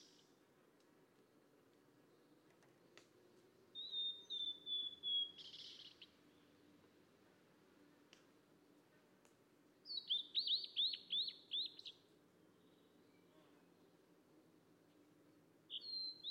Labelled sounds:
Blue-and-white Flycatcher (Cyanoptila cyanomelana)
- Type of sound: song